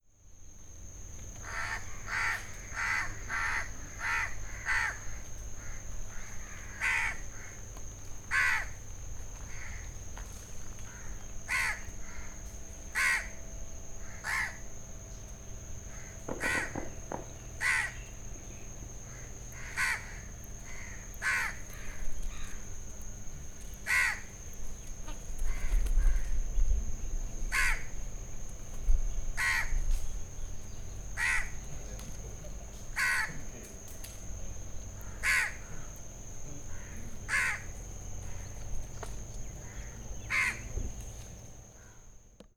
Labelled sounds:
House Crow (Corvus splendens)
- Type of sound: call
- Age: adult
- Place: Chollangi, East Godavari, Andhra Pradesh, Coringa Wildlife Sanctuary, India
- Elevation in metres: 0
- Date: 2020-02-23 08:00
- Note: Ecotone of mangrove forest, scrub and fish ponds